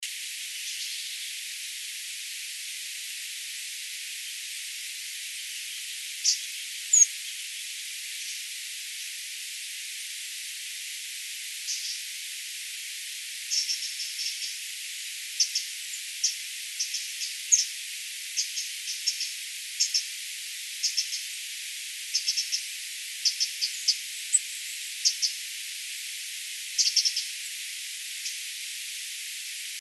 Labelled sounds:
Eurasian Wren (Troglodytes troglodytes)
- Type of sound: call
- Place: Siebentischwald, Augsburg, Bavarian Swabia, Bavaria, Germany
- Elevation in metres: 500
- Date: 2015-10-31 07:30
- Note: in mixed forest; near two little creeks -- sound was trapped